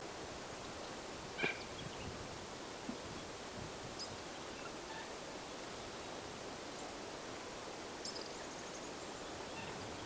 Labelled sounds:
White-breasted Nuthatch (Sitta carolinensis)
- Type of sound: call
- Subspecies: tenuissima
- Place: Mosquito Meadow Road, near Sherman Pass, Tulare County, California, United States
- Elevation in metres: 2700
- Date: 2016-09-17 11:54
- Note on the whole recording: Soft calls by two white-breasted nuthatches that were foraging low on tree trunks and on the ground. Recorded at a range of about 10 meters with a Sony PCM-M10 recorder and a Sennheiser MKE-400 mic. Habitat: open forest with red fir, lodgepole pine, Jeffrey Pine, western white pine, and possibly white fir. Edits to the file: cropped and amplified by 5.3 dB. A rodent is audible in the background. It might have been a golden-mantled ground squirrel. Handling noise and wind are also audible